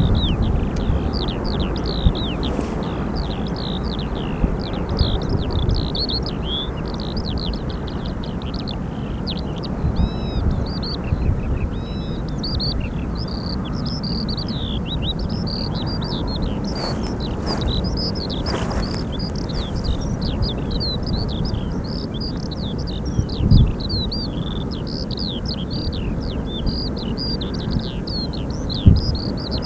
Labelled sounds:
Eurasian Skylark (Alauda arvensis)
- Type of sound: song